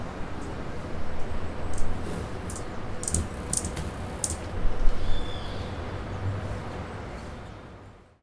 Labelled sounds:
Glittering-throated Emerald (Chionomesa fimbriata)
- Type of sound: flight call
- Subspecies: tephrocephala
- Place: Jardim Icaraí, Niterói, Rio de Janeiro, Brazil
- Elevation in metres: 10
- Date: 2020-08-31 06:45